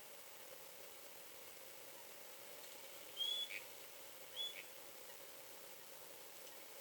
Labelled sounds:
Gadwall (Mareca strepera)
- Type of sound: call
- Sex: male
- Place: Tacumshin Lake (East End), County Wexford, Ireland
- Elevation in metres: 0
- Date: 2024-02-03 19:30